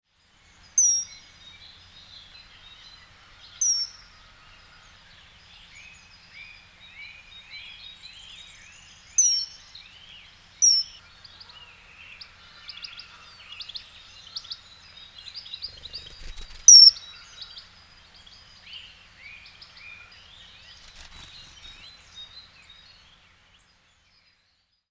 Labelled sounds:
Common Kingfisher (Alcedo atthis)
- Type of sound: call
- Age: adult
- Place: Västra Götalands län, Sweden
- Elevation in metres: 90
- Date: 2019-04-21 06:04